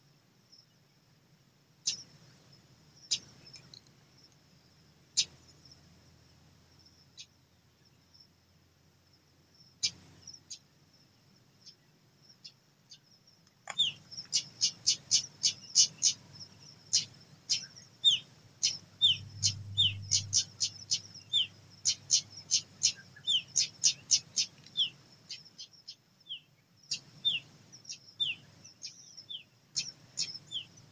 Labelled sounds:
Pied Bush Chat (Saxicola caprata)
- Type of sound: call
- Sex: female
- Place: Margalla Hills National Park, Islamabad District, Islamabad Capital Territory, Pakistan
- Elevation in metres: 1100
- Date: 2013-07-22 18:30